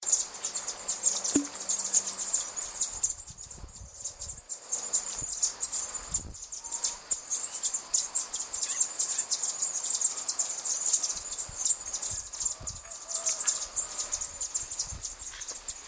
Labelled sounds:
Tennessee Warbler (Leiothlypis peregrina)
- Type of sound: call
- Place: El Tizatillo, near Tegucigalpa, Honduras
- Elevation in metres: 1300
- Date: 2013-10-13 09:00
- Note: While they were feeding